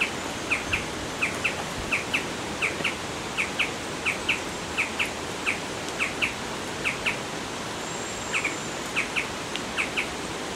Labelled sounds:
Long-tailed Tapaculo (Scytalopus micropterus)